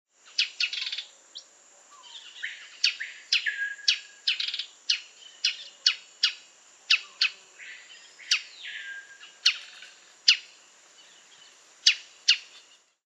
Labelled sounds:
Coraya Wren (Pheugopedius coraya)
- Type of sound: call
- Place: Mozeskreek area, W Suriname, Suriname
- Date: 2014-03-10 10:00